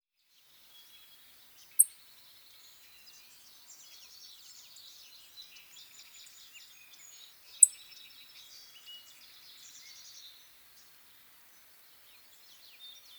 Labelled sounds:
Orange-crowned Warbler (Leiothlypis celata)
- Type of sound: call
- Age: adult
- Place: Bird and Butterfly Garden, Tijuana River Valley Regional Park, San Diego Co, California, United States
- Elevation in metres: 10
- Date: 2023-03-19 08:06